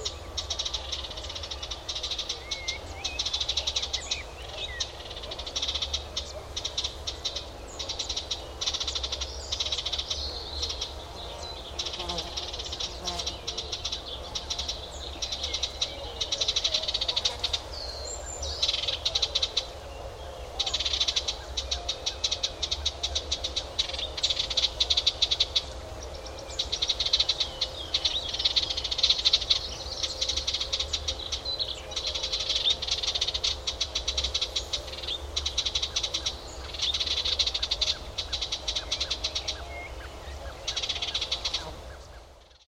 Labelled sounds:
Melodious Warbler (Hippolais polyglotta)